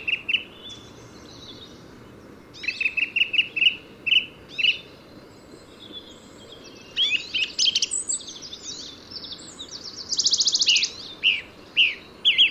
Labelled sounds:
Song Thrush (Turdus philomelos)
- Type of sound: song